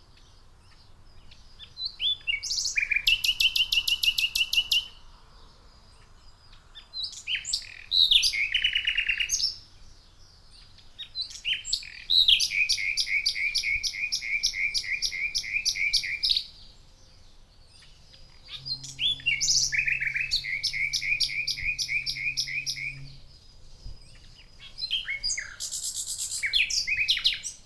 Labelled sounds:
Common Nightingale (Luscinia megarhynchos)
- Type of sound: song